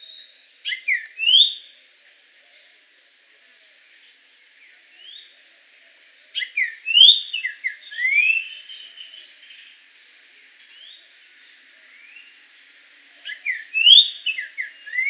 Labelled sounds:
Cinnamon-bellied Saltator (Saltator grandis)
- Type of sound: song